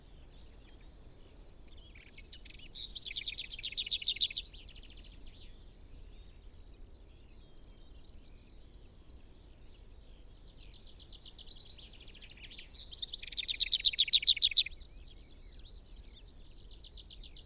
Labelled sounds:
Lesser Whitethroat (Curruca curruca)
- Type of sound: song
- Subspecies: curruca
- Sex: male
- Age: adult
- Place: Ryedale District (near West Lutton), North Yorkshire, England, United Kingdom
- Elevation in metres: 100
- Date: 2021-05-11 07:51